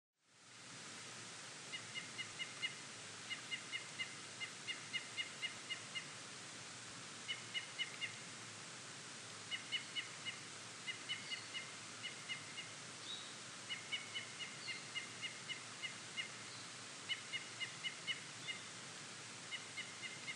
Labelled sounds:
Red Crossbill (Loxia curvirostra)
- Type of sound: excitement call
- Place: Fiby Urskog, Uppland, Sweden
- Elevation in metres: 70
- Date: 2013-03-07 07:05
- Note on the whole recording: Type Y excitement call. Presumably different individuals on all three type Y recordings of this morning